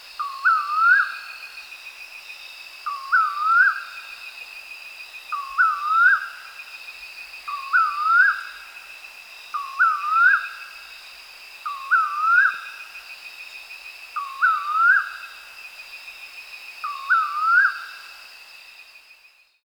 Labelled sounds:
Silky-tailed Nightjar (Antrostomus sericocaudatus)
- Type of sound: song